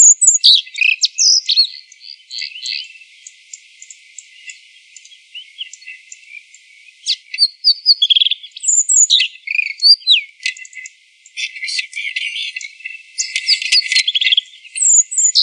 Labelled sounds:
Sabota Lark (Calendulauda sabota)
- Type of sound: song